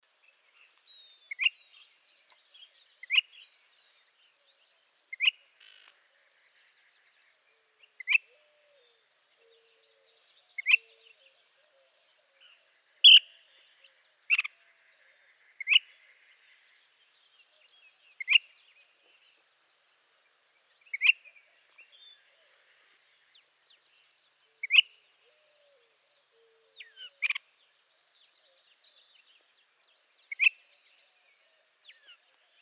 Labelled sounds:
Ash-throated Flycatcher (Myiarchus cinerascens)
- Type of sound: call
- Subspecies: cinerascens
- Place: Portal, Arizona, United States
- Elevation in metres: 1400
- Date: 2015-06-09 05:55
- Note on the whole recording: another bird calling behind me, some level of awareness of each other; individual No 2 recorded today